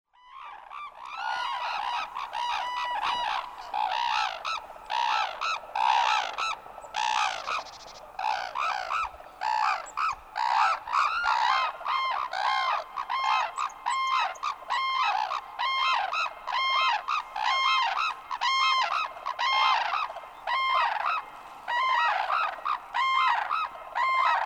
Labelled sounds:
Red-crowned Crane (Grus japonensis)
- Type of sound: song
- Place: Kushiro, Japan
- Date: 2010-02-24